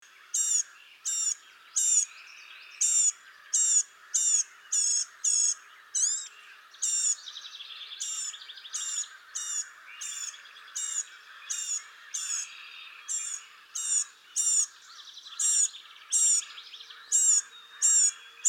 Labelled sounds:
Blue-grey Gnatcatcher (Polioptila caerulea)
- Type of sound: call
- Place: Murphy-Hanrehan Park Reserve, Dakota, Minnesota, United States
- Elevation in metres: 300
- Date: 2013-06-08 05:18
- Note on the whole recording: Calling just before dawn from the top of a tree at the edge of a clearing